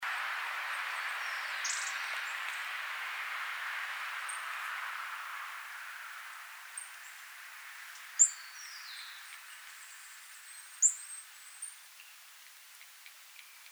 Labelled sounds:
Kalinowski's Chat-Tyrant (Silvicultrix spodionota)
- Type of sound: call
- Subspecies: boliviana
- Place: Cañadon, Cochabamba dept., Bolivia
- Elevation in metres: 3500
- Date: 2009-09-22 09:00
- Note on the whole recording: Natural vocalizations (? I did not mention having done playback in my announcement) from an unseen bird in treeline humid temperate scrub in canyon. Some road traffic at start and end of cut. Vocalizations of interest are the short trill at the start and the sharp 'ti' calls after that